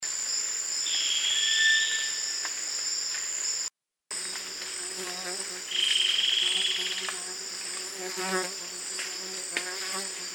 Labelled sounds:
Spot-throated Woodcreeper (Certhiasomus stictolaemus)
- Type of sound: song
- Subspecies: stictolaemus
- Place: Cristalino Jungle Lodge, MT, Brazil
- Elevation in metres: 250
- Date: 2003-11-28 07:37